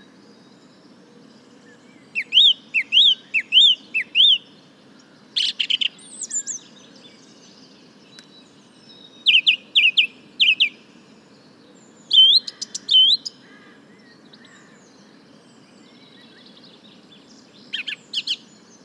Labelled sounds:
Song Thrush (Turdus philomelos)
- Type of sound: song